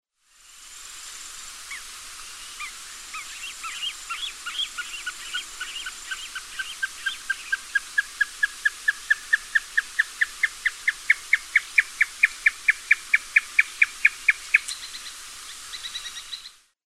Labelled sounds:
Marsh Tapaculo (Scytalopus iraiensis)
- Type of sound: ID certainty 100%. (Archiv. tape 334 side B track 21 seq. C)